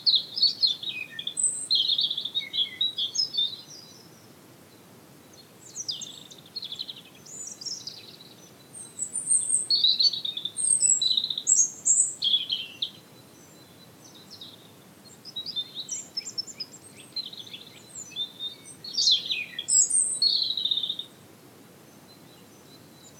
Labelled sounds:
European Robin (Erithacus rubecula)